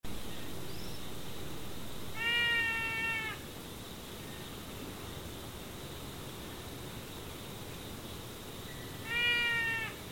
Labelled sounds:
Trumpeter Hornbill (Bycanistes bucinator)
- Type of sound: call
- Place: Komga (near Amatola Coastal), Amatole, Eastern Cape, South Africa
- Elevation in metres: 50
- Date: 2015-08-21 08:30